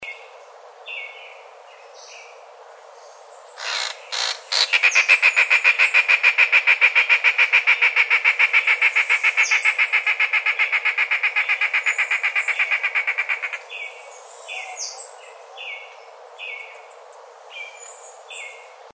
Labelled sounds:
Puerto Rican Lizard Cuckoo (Coccyzus vieilloti)
- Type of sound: song
- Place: Laguna Tortuguero, Puerto Rico
- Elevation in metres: 20
- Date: 2010-04-04 13:10
- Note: Song in response to playback. In semi-deciduous woodland